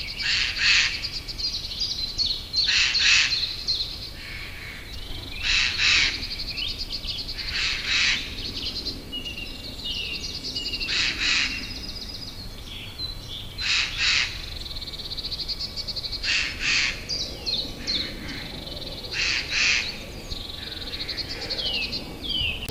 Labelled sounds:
Eurasian Jay (Garrulus glandarius)
- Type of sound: call